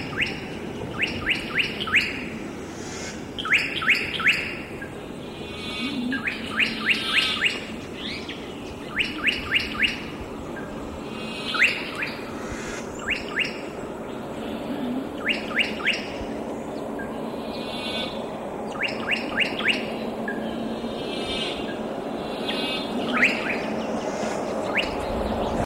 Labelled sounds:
Shining Flycatcher (Myiagra alecto)
- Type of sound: song